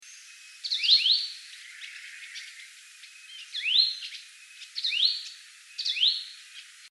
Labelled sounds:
Indochinese Yuhina (Staphida torqueola)
- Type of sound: song
- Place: Tam Dao, Vietnam
- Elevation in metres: 900